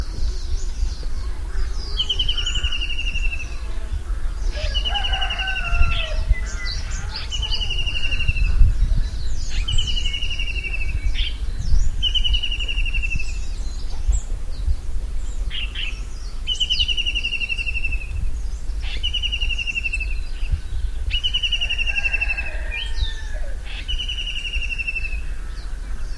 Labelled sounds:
White-throated Kingfisher (Halcyon smyrnensis)
- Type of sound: song
- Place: Guangxi province, Yizhou, Beishanzhen, Shanli, China
- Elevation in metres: 240
- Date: 2011-04-12